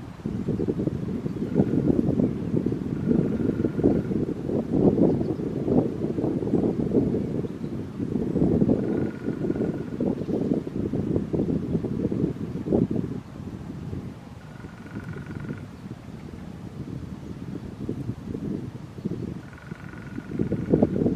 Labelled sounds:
Lesser Spotted Woodpecker (Dryobates minor)